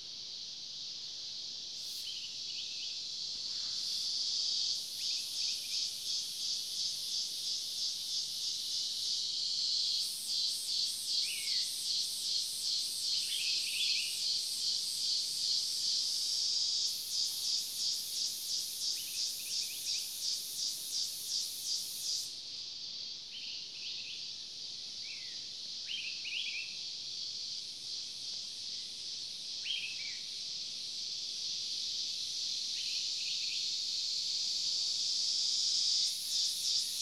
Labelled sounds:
Araripe Manakin (Antilophia bokermanni)
- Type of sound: song